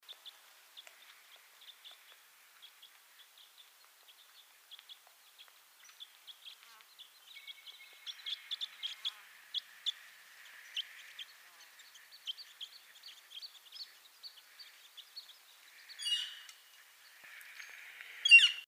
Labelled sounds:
Red Crossbill (Loxia curvirostra)
- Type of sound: flight call
- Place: Crest Trail, Chiricahua Mountains, United States
- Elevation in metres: 2700
- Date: 2008-08-23
- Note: about 10 birds in flight high overhead; Type 6